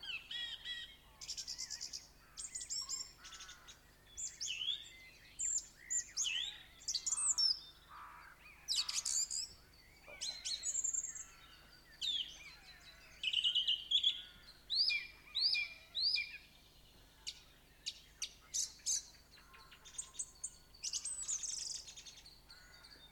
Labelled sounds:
Song Thrush (Turdus philomelos)